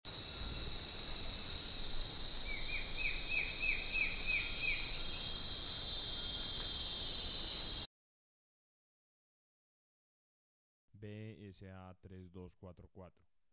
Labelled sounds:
Black-headed Antbird (Percnostola rufifrons)
- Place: PNN Chiribiquete, cuñaré, Colombia
- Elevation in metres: 350
- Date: 2000-01-11